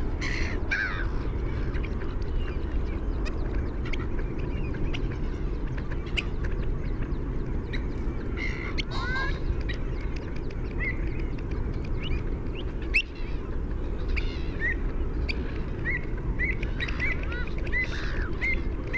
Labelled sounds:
Pied Avocet (Recurvirostra avosetta)
- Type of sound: call